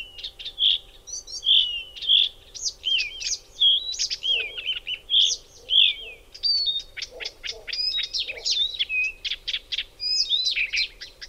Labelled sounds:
Blyth's Reed Warbler (Acrocephalus dumetorum)